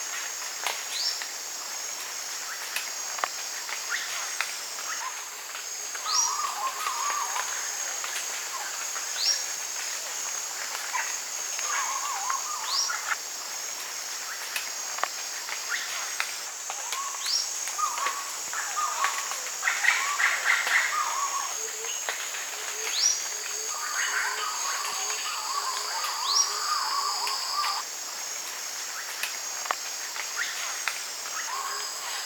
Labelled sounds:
Blue-crowned Manakin (Lepidothrix coronata)
- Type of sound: call
- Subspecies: coronata
- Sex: male
- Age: adult
- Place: Pañacocha (near El Retiro), Shushufindi, Sucumbíos, Ecuador
- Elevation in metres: 220
- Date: 2023-06-28 08:45
- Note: Natural vocalizations from single male in terra firme woods, six high-pitched call at 5000 to 6000 Hz, background noise from rain dripping from trees